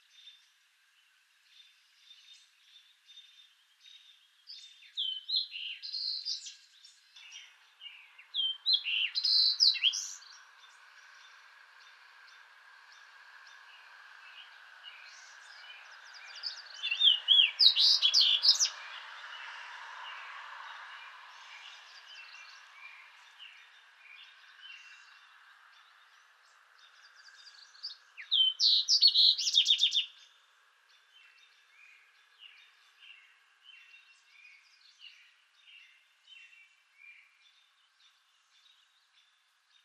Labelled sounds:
Slate-colored Fox Sparrow (Passerella schistacea)
- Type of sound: song